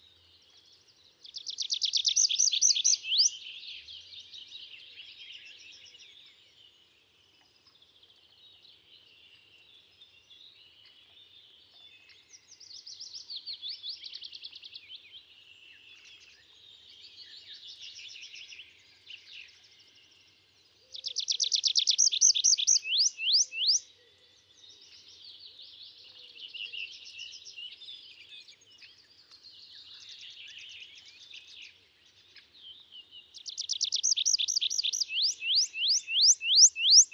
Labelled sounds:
Tree Pipit (Anthus trivialis)
- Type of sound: song